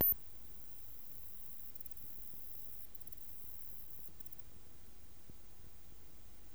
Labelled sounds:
Blackish Meadow Katydid (Conocephalus semivittatus)
- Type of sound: calling song
- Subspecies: semivittatus
- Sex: male
- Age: adult
- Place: New South Wales, Sydney, Australia
- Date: 1983-02-05 19:00
- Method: studio recording
- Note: Filename: cose8226_125.wav; light: position-detection lamp?; tape no.: R83-1; freisitzend, Mikroentfernung 8 cm; im Hintergrund CH4169 (Conocephalus albescens) singend (alternierend)